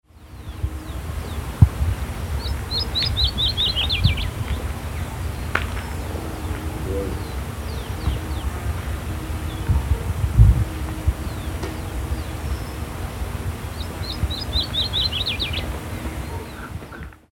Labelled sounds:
Black-lored Yellowthroat (Geothlypis auricularis)
- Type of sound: song
- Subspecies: auricularis
- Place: Loja: Carretera Nueva Fátima - Portachuelo (Sozoranga - Loja), Ecuador
- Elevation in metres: 1500
- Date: 2000-04-28 15:00